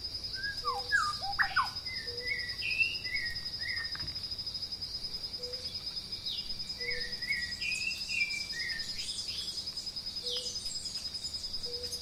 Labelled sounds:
Black-bellied Wren (Pheugopedius fasciatoventris)